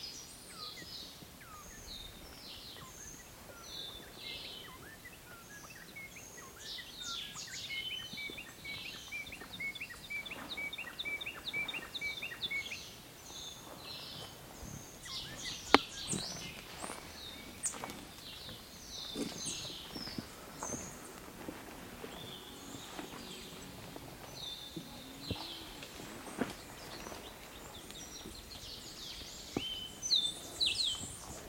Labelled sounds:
Rufous Wren (Cinnycerthia unirufa)
- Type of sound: song